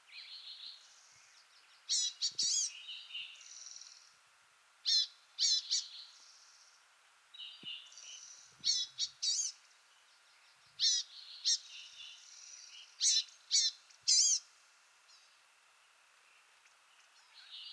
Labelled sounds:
Blue-grey Gnatcatcher (Polioptila caerulea)